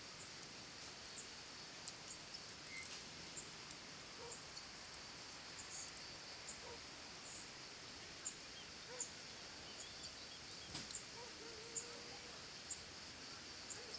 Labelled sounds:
Mediterranean Flycatcher (Muscicapa tyrrhenica)
- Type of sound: call